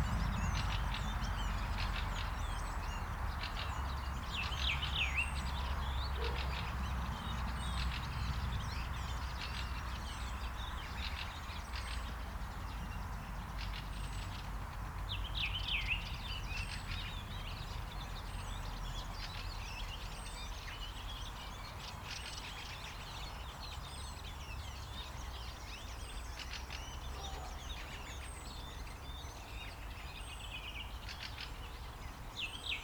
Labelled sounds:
Redwing (Turdus iliacus)
- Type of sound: song